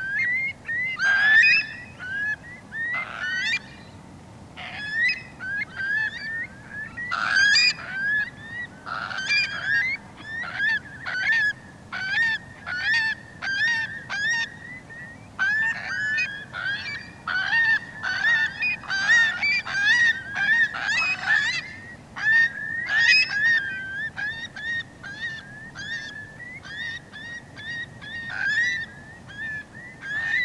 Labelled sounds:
Eurasian Curlew (Numenius arquata)
- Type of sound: nocturnal flight call